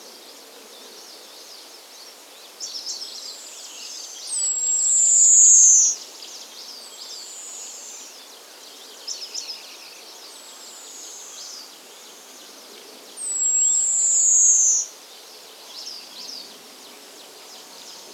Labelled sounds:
Hume's Leaf Warbler (Phylloscopus humei)
- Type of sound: song
- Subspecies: mandellii
- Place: 东灵山, Beijing, China
- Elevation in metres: 2100
- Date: 2023-05-28 14:20
- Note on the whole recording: a couple of birds singing, typical song